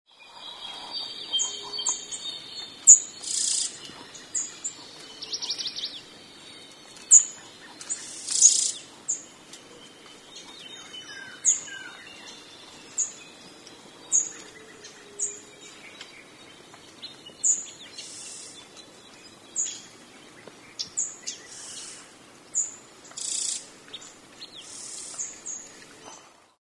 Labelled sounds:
Crescent-chested Warbler (Oreothlypis superciliosa)
- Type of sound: song
- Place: Paraiso Azul, Guatemala
- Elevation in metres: 800
- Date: 2011-04-18 07:00
- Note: Pine-oak forest